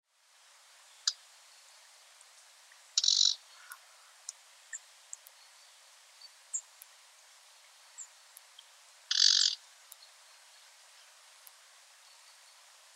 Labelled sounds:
Marsh Warbler (Acrocephalus palustris)
- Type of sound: call
- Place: Lümanda vald, Saaremaa, Estonia
- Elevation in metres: 0
- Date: 2017-07-13 11:01
- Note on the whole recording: I think it is more than one. Juveniles or including juvenile? Recorded from webcam Beaver (Kobras), Lümanda vald, Saaremaa, Estonia